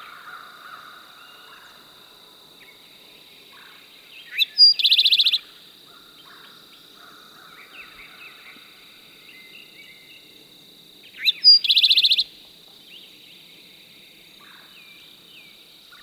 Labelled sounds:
Eastern Towhee (Pipilo erythrophthalmus)
- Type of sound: song